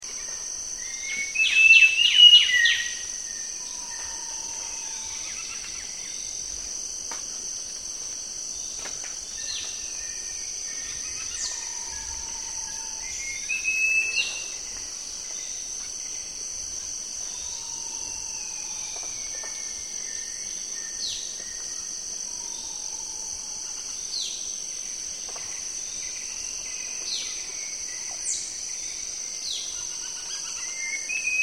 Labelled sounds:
Sooty-capped Babbler (Malacopteron affine)
- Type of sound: song
- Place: Sungai Relau, Pahang, Malaysia
- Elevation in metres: 168
- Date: 2010-08-30 07:43
- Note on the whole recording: The full song has 6 notes or more but this bird is singing only the first 4 notes. In the last half of the recording, a Chestnut-winged Babbler calls in near-synchrony with the Sooty-capped Babbler